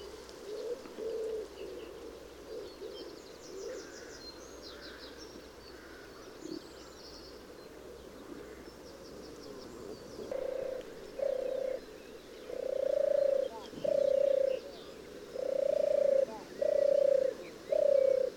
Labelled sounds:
European Turtle Dove (Streptopelia turtur)
- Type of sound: song